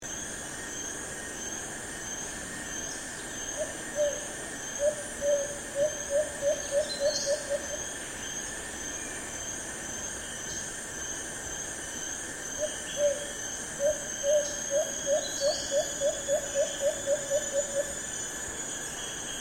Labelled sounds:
White-eared Brown Dove (Phapitreron leucotis)
- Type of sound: song
- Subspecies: nigrorum
- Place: Negros; Mt. Canlaon, Philippines
- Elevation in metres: 900
- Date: 2010-05-05
- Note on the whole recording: Previously published on AVoCet as AV10808. Certainty: 100%. ID determined by: not seen. GPS: estimate from Google Earth